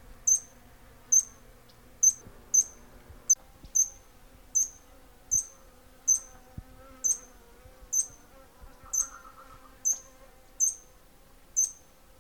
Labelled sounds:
Blue-throated Mountaingem (Lampornis clemenciae)
- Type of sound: song